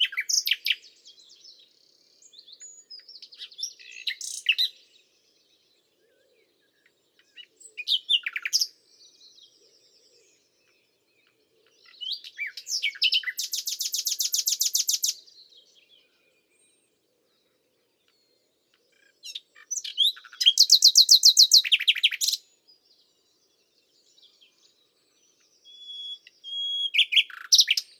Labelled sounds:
Common Nightingale (Luscinia megarhynchos)
- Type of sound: song